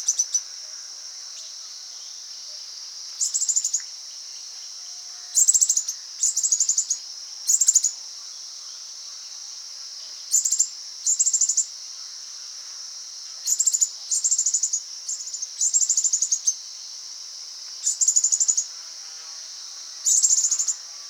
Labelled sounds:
Crimson Sunbird (Aethopyga siparaja)